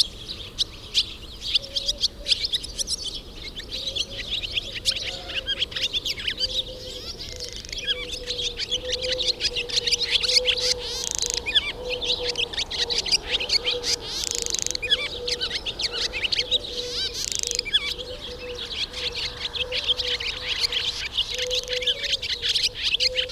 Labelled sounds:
Barn Swallow (Hirundo rustica)